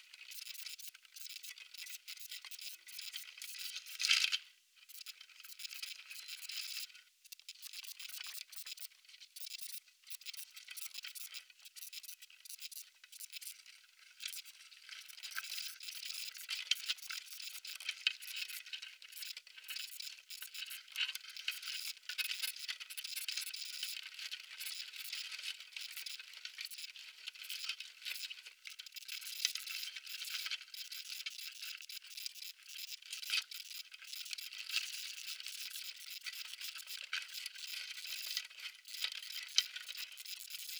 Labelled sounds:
Ligurian Alpine Bush-cricket (Anonconotus ligustinus)
- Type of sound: courtship song